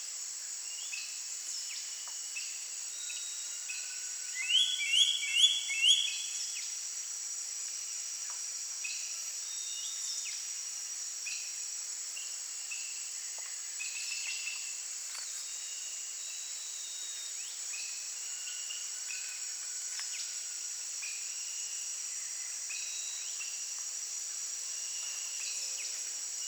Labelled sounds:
Grey-bellied Hawk (Accipiter poliogaster)
- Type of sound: call